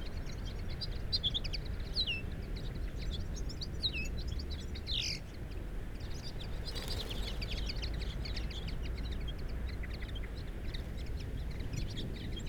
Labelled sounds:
European Goldfinch (Carduelis carduelis)